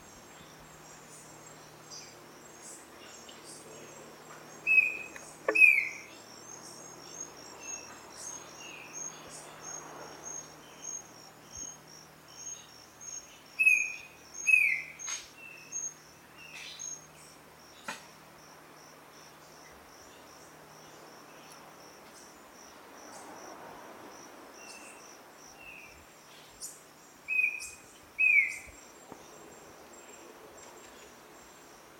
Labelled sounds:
Chestnut-backed Antbird (Poliocrania exsul)
- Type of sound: song
- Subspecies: occidentalis
- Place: Bahía Drake, Provincia de Puntarenas, Costa Rica
- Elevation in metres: 20
- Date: 2020-01-18 06:00
- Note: pair foraging together